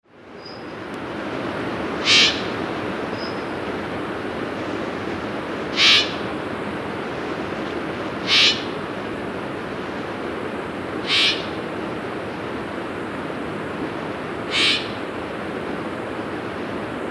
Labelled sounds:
Black-collared Jay (Cyanolyca armillata)
- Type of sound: call
- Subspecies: quindiuna
- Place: Napo: 4.5 km below Oyacachi, Ecuador
- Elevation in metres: 3000
- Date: 1996-01-11 08:00